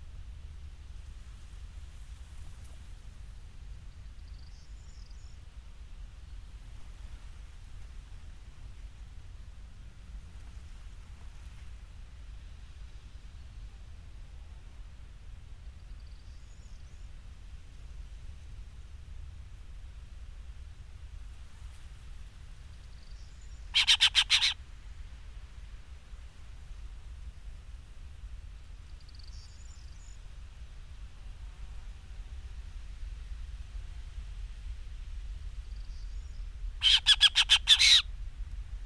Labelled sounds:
Montagu's Harrier (Circus pygargus)
- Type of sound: call